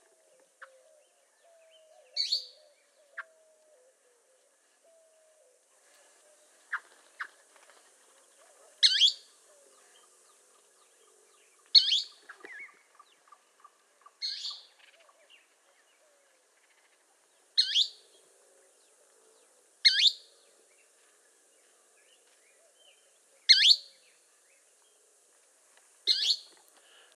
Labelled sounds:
Thick-billed Kingbird (Tyrannus crassirostris)
- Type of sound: call